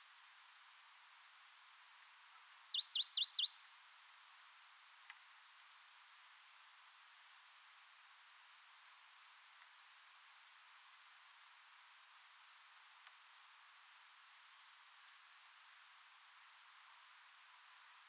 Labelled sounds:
Dusky Warbler (Phylloscopus fuscatus)
- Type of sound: song